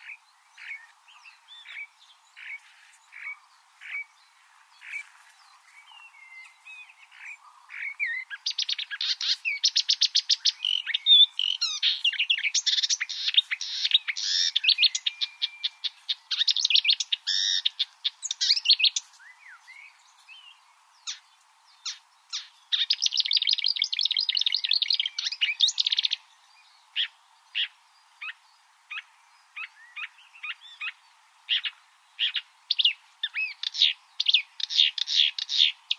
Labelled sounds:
Marsh Warbler (Acrocephalus palustris)
- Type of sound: song